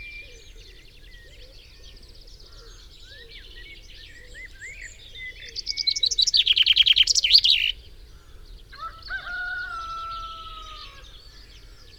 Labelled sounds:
Common Chaffinch (Fringilla coelebs)
- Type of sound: song